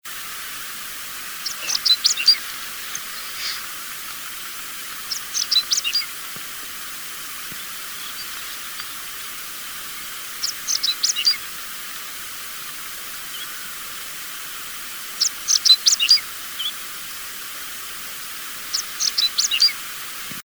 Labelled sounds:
Correndera Pipit (Anthus correndera)
- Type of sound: song
- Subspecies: catamarcae
- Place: Abra Pampa, Cochinoca, Jujuy, Argentina
- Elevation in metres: 3500
- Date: 2007-11-08